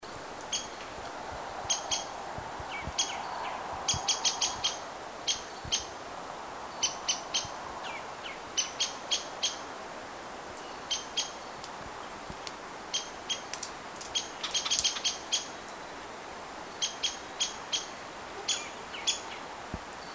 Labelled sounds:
Downy Woodpecker (Dryobates pubescens)
- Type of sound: call
- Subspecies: pubescens
- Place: United States Knoxville, Tennessee, United States
- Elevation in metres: 100
- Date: 2009-09-17